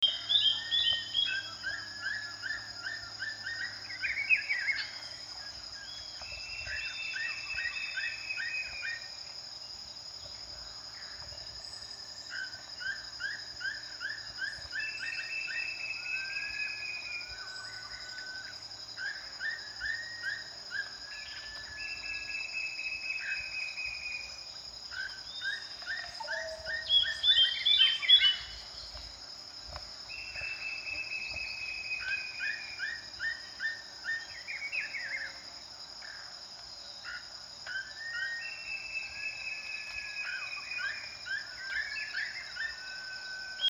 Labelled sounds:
Wing-barred Piprites (Piprites chloris)
- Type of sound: song
- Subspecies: grisescens
- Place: Açailândia, Açailândia, Maranhão, Brazil
- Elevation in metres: 240
- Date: 2019-01-25 06:30